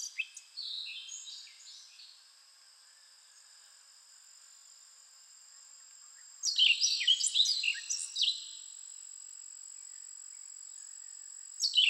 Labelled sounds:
Orange-billed Nightingale-Thrush (Catharus aurantiirostris)
- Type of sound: song